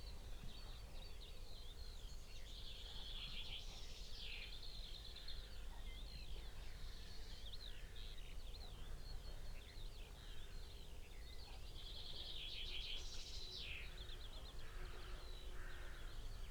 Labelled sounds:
Willow Warbler (Phylloscopus trochilus)